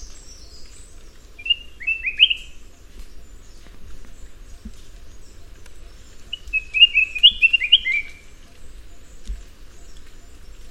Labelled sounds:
Flame-throated Bulbul (Rubigula gularis)
- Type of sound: call